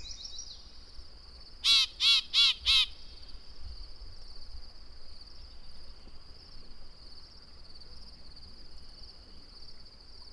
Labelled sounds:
Yellow-breasted Chat (Icteria virens)
- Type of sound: song